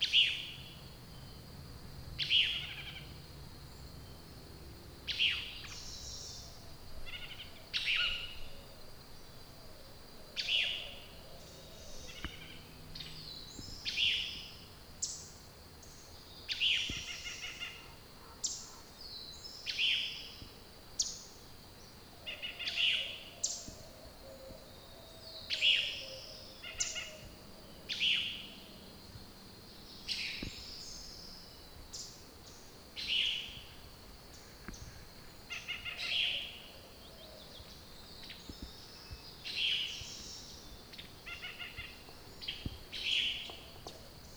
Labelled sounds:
Cassin's Kingbird (Tyrannus vociferans)
- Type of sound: call